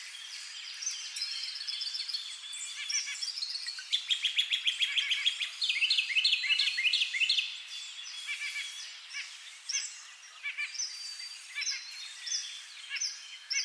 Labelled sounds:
Northern Mockingbird (Mimus polyglottos)
- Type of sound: song
- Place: Hendrix Habitat - Fairview, Williamson County, Tennessee, United States
- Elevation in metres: 260
- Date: 2020-04-04 08:00
- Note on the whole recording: Recorded using iPhone Pro Max with iQ7 microphone attached